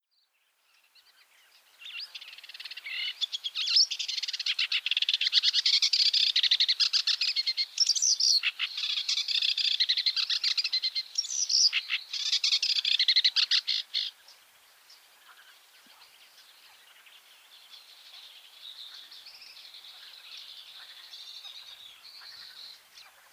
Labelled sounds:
Sykes's Warbler (Iduna rama)
- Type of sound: song
- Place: Kyzylkol lake, South Kazakhstan province, Kazakhstan
- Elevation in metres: 340
- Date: 2012-04-30 07:00